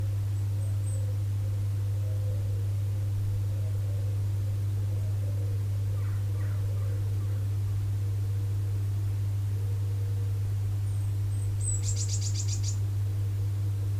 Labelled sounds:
Great Tit (Parus major)
- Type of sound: call
- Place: Roosendaal, Roosendaal, Noord-Brabant, Netherlands
- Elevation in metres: 10
- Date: 2020-08-16 06:53